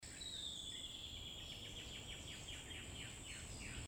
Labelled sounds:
White-bellied Antbird (Myrmeciza longipes)
- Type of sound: call
- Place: Santa Marta, Magdalena, Colombia
- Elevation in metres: 10
- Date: 2017-10-01 06:00